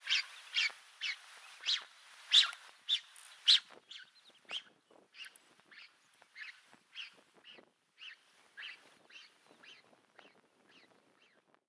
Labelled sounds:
Spur-winged Goose (Plectropterus gambensis)
- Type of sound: flight call
- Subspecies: gambensis
- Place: Réserve de faune de Ndiael, Saint-Louis, Senegal
- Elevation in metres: 0
- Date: 2019-11-03 08:15
- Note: Ad. and juv. in flight, not sure which bird was calling